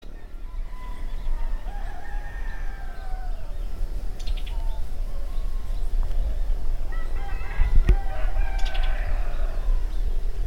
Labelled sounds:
Summer Tanager (Piranga rubra)
- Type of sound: call
- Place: Chomes, Puntarenas, Costa Rica
- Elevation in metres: 0
- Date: 2017-01-24 06:00